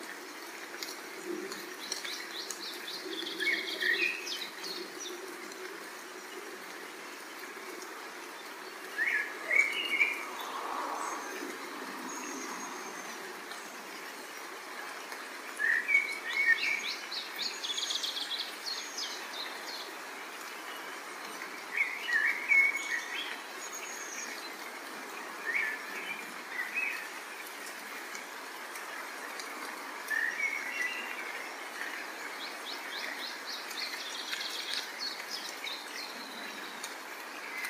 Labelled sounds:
Iberian Chiffchaff (Phylloscopus ibericus)
- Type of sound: song
- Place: Tessenderlo, Limburg, Vlaanderen, Belgium
- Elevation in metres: 30
- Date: 2016-05-30 19:40